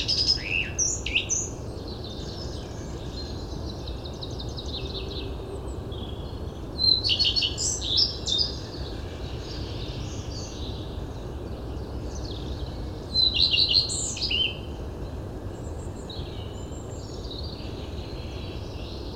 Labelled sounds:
Common Redstart (Phoenicurus phoenicurus)
- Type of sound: song